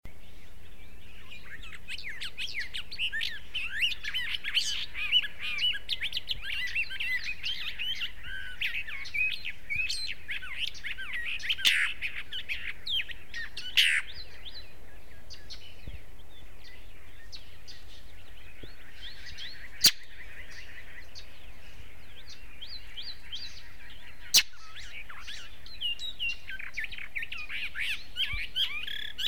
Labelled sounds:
Grey Thrasher (Toxostoma cinereum)
- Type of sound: song
- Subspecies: cinereum
- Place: Punta Arena, Baja Sur, Mexico
- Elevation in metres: 10
- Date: 2007-03-21 06:05
- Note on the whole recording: loud Northern Mockingbird calls